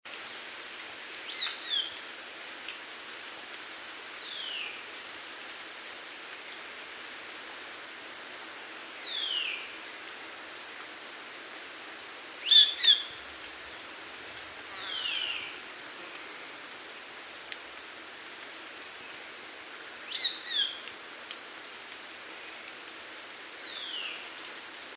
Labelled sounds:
Band-tailed Manakin (Pipra fasciicauda)
- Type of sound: call, song
- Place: Parque Estadual Chandless, Santa Rosa do Purus, Acre, Brazil
- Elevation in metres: 250
- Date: 2008-08-03 12:15
- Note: DCB 623-8